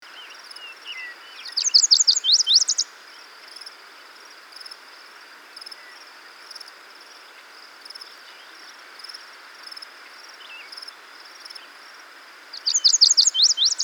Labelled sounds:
Lazuli Bunting (Passerina amoena)
- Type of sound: song
- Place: Prairie Trail, Custer State Park, South Dakota, United States
- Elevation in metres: 1300
- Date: 2015-06-23 07:11
- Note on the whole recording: Songs from a bird perched atop a ponderosa pine at the edge of prairie. Filtered lightly below 1kHz